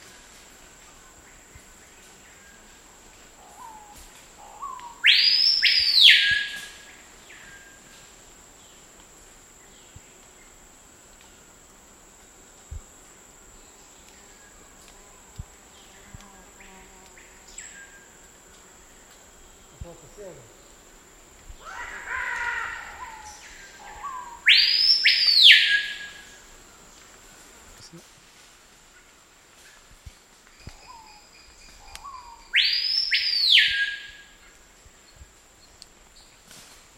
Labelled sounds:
Screaming Piha (Lipaugus vociferans)
- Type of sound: song
- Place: Rio Grande forest reserve, Bolívar, Venezuela
- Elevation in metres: 160
- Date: 2010-02-10 00:00